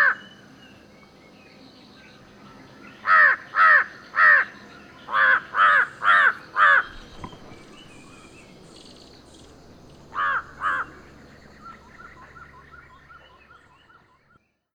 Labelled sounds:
Large-billed Crow (Corvus macrorhynchos)
- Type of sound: call